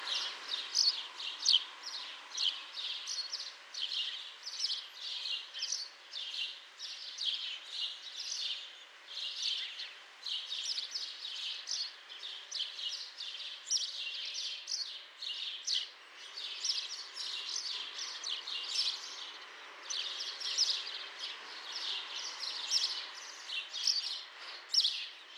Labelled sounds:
Italian Sparrow (Passer italiae)
- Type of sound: alarm call, call, flight call, song
- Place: Pianottoli-Caldarello, Corse-du-Sud, Corse, France
- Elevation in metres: 80
- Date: 2019-04-09 14:30